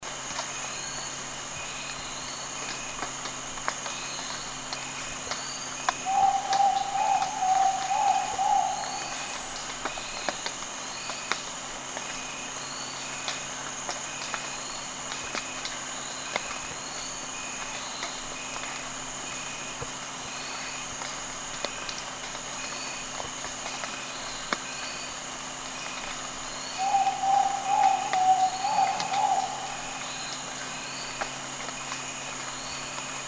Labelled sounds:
Snethlage's Antpitta (Hylopezus paraensis)
- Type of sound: canto
- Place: Acampamento do IFT - M1, Paragominas-PA, Pará, Brazil
- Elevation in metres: 159
- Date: 2017-04-09 08:35